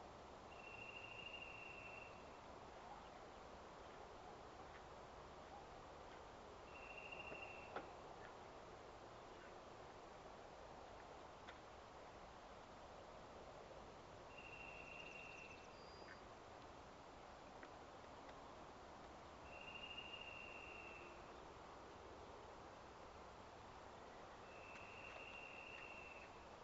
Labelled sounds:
Eurasian Nuthatch (Sitta europaea)
- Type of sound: song